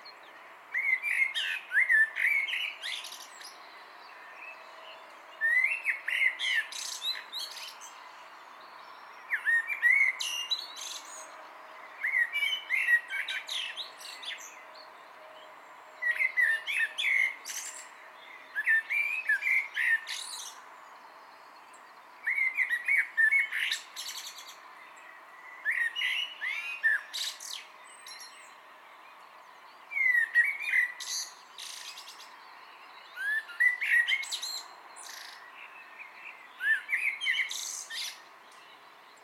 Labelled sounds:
Common Blackbird (Turdus merula)
- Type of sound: song